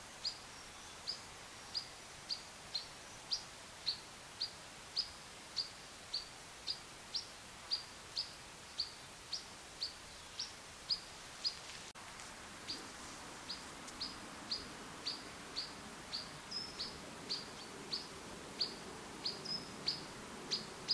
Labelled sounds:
European Pied Flycatcher (Ficedula hypoleuca)
- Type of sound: call